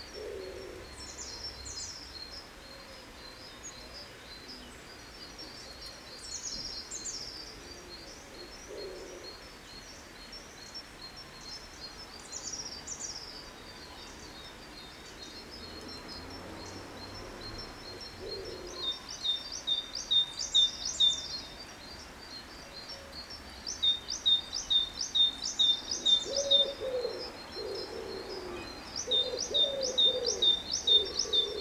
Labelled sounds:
Common Wood Pigeon (Columba palumbus)
- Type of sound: song